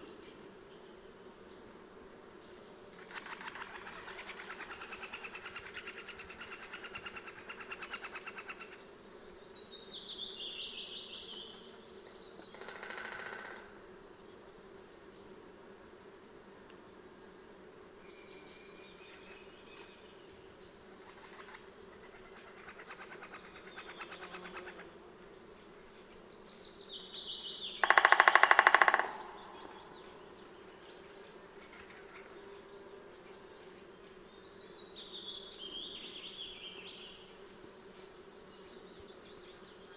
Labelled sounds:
Eurasian Three-toed Woodpecker (Picoides tridactylus)